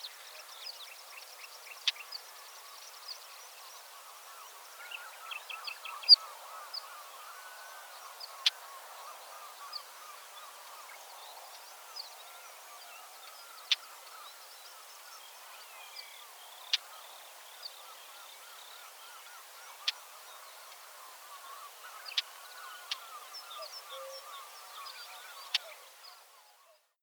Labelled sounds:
Northern Wheatear (Oenanthe oenanthe)
- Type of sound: alarm call